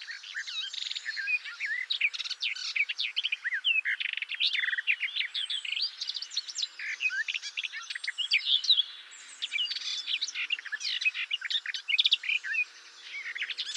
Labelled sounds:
Garden Warbler (Sylvia borin)
- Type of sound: song